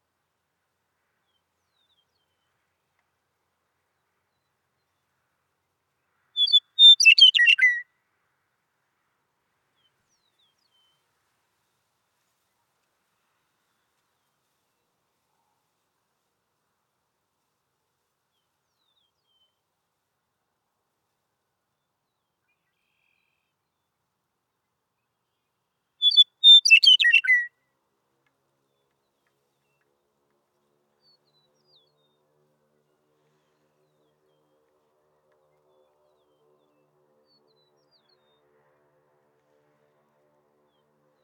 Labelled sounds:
Western Meadowlark (Sturnella neglecta)
- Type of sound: song